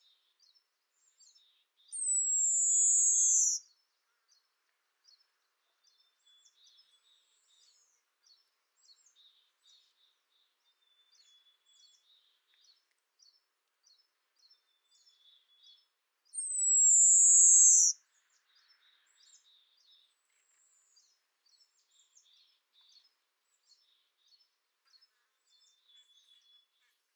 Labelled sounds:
Hume's Leaf Warbler (Phylloscopus humei)
- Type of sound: song